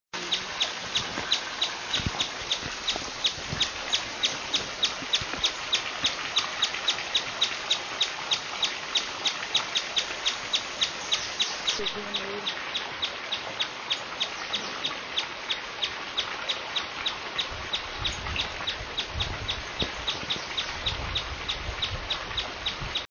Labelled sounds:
Sombre Hummingbird (Eupetomena cirrochloris)
- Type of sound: song
- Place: Santa Teresa, Espirito Santo, Brazil
- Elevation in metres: 650
- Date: 2013-02-02 10:00